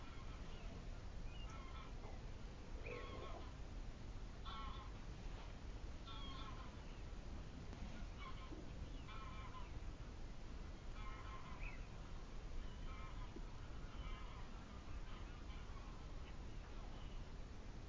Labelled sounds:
Greylag Goose (Anser anser)
- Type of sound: call
- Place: WWT Slimbridge, Gloucestershire, England, United Kingdom
- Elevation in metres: 0
- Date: 2021-11-15 10:28